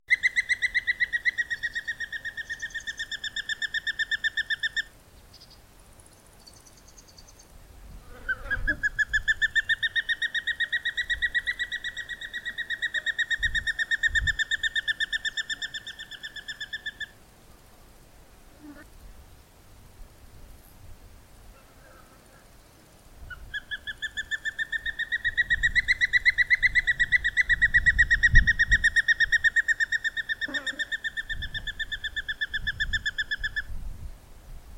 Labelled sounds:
Pale Chanting Goshawk (Melierax canorus)
- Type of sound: begging call
- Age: juvenile
- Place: Inxuba Yethemba Local Municipality (near Edenfield), Stormberg District, Eastern Cape, South Africa
- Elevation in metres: 1000
- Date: 2021-02-10 11:30